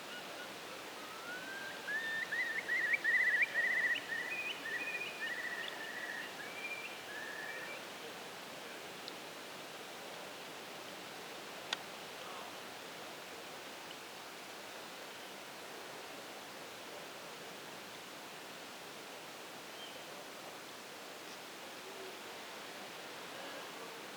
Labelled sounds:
Eurasian Curlew (Numenius arquata)
- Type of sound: call, nocturnal flight call, song
- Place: Île-de-Sein, Finistère, Bretagne, France
- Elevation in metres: 0
- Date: 2021-09-24 01:00